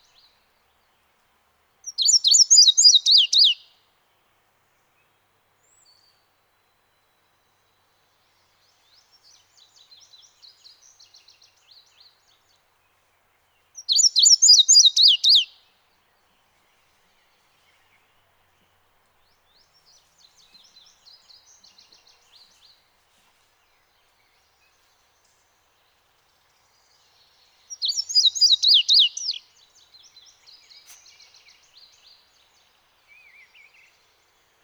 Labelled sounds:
Indigo Bunting (Passerina cyanea)
- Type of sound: song